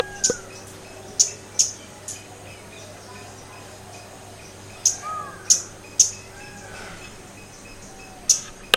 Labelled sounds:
Pale-billed Flowerpecker (Dicaeum erythrorhynchos)
- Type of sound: call
- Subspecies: ceylonense
- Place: Hibiscus Garden, Tissamaharama, Hambantota, Southern Province, Sri Lanka
- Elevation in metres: 20
- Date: 2016-12-07 06:30